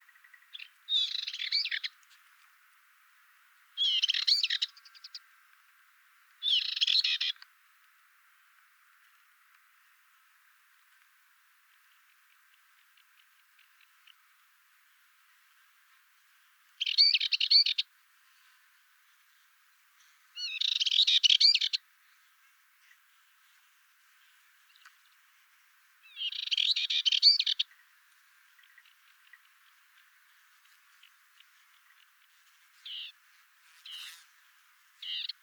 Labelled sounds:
Dartford Warbler (Curruca undata)
- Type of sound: call, song
- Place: Isola del Giglio, Provincia di Grosseto, Toscana, Italy
- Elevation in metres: 70
- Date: 2015-03-30 14:30